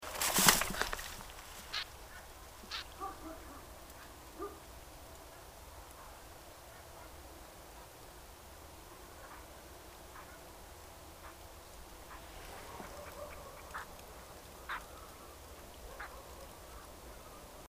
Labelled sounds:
Jack Snipe (Lymnocryptes minimus)
- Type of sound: call
- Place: Bronisławka, near Stary Modlin, Poland
- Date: 2012-04-18 20:00
- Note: bird flushed from ground